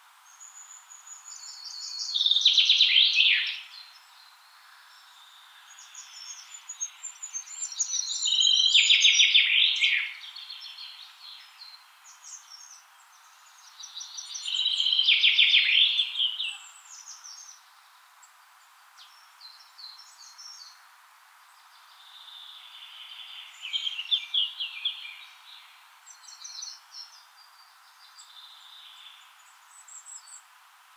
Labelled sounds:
Common Chaffinch (Fringilla coelebs)
- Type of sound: song